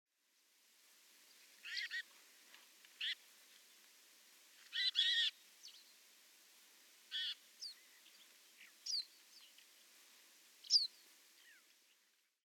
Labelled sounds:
White-winged Snowfinch (Montifringilla nivalis)
- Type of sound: call
- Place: La Val·lota, Asturies, Spain
- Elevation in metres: 1700
- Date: 2021-02-28 11:00